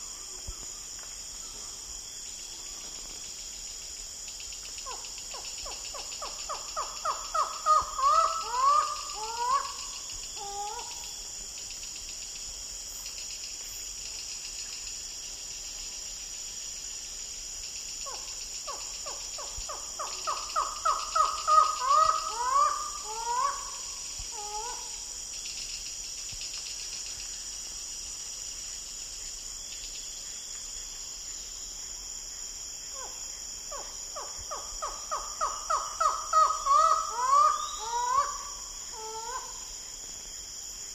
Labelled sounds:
Slaty-backed Forest Falcon (Micrastur mirandollei)
- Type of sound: song